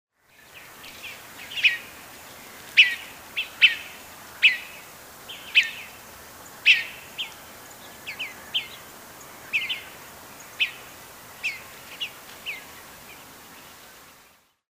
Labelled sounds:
Western Bluebird (Sialia mexicana)
- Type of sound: flight call
- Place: Percha Dam, Caballo Lake State Park, Sierra Co., New Mexico, United States
- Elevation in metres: 1300
- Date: 2016-12-24 07:53
- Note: two in flight